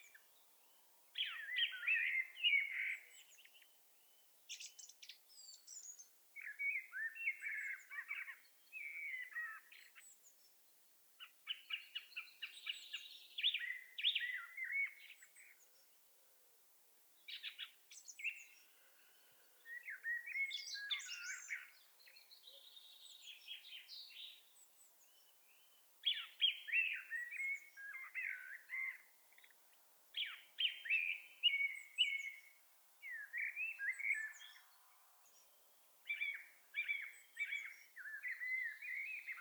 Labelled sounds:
Common Blackbird (Turdus merula)
- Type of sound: song